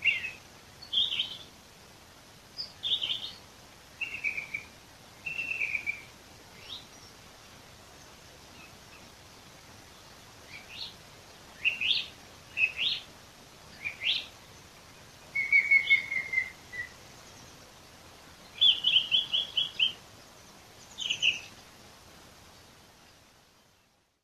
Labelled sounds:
Grey-headed Woodpecker (Picus canus)
- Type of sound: song